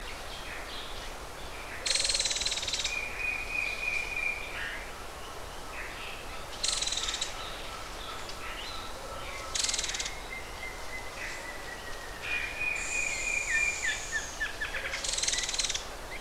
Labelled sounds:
Ferruginous Antbird (Drymophila ferruginea)
- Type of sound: call
- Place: Itatiaia National Park, Rio de Janeiro, Brazil
- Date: 2004-07-29 09:00
- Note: ID certainty 90%. (Archiv. tape 326 side B track 11 seq. A)